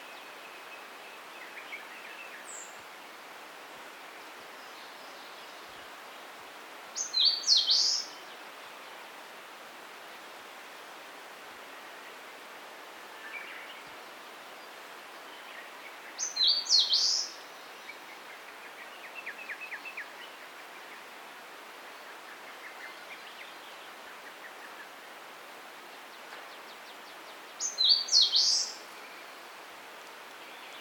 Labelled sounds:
Eastern Crowned Warbler (Phylloscopus coronatus)
- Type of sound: song